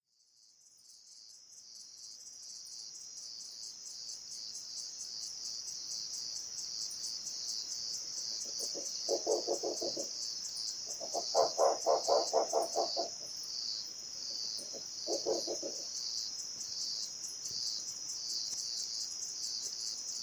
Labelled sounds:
Rusty-barred Owl (Strix hylophila)
- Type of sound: song
- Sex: female, male
- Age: adult
- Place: Ruta Nacional 101, entre A. Ñandú y A. Central, Parque Nacional Iguazú, Misiones, Argentina
- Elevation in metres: 260
- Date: 2021-01-04 23:00
- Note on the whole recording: Una pareja vocalizando, borde de selva, en estrato medio